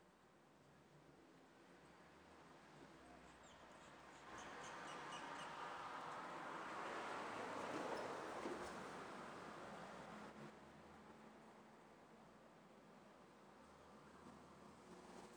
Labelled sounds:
Common Myna (Acridotheres tristis)
- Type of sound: song